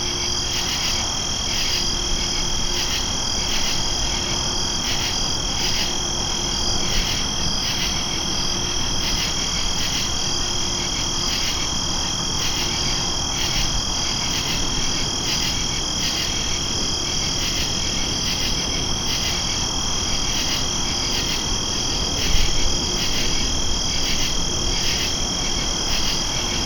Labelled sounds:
Pine Tree Cricket (Oecanthus pini)
- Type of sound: calling song